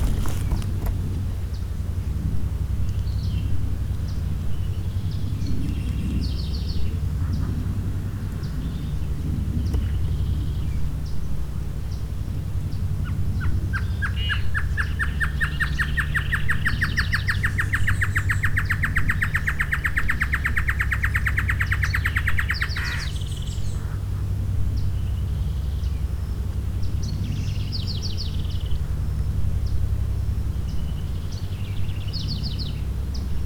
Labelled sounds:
Great Antshrike (Taraba major)
- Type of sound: song